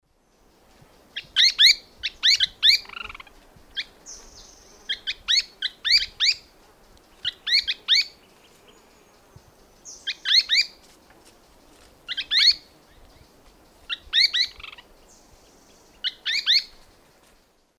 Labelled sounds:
Azara's Spinetail (Synallaxis azarae)
- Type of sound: duet
- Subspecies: media
- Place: Napo: 'Cabañas San Isidro', 1-2 km SW Cosanga, Ecuador
- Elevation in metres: 2050